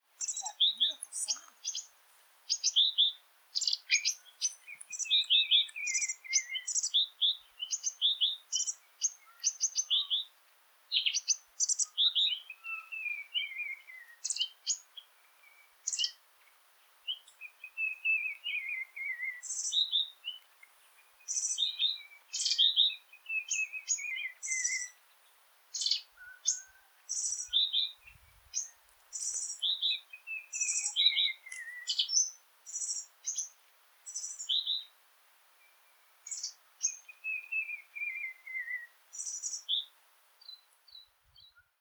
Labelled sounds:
Yellow-cheeked Tit (Machlolophus spilonotus)
- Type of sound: song
- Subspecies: rex
- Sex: male
- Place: Phou Sam Soum (NE slope), Xiangkhouang Province, Laos
- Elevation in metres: 1900
- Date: 2021-01-20 08:20